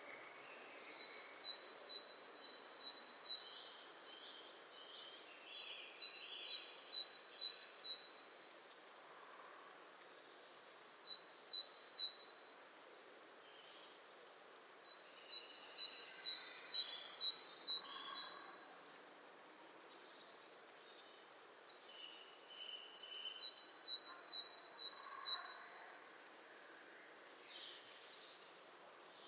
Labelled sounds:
Great Tit (Parus major)
- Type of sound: song
- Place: Arrondissement de Tournai-Mouscron (near Brunehaut), Hainaut, Wallonia, Belgium
- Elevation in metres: 40
- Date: 2022-02-23 15:01